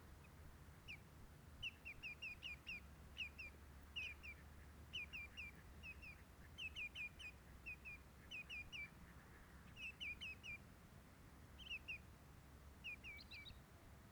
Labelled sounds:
Common Greenshank (Tringa nebularia)
- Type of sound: call
- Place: Gmina Rydzyna (near Dąbcze), leszczyński, wielkopolskie, Poland
- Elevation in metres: 90
- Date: 2019-08-18 00:07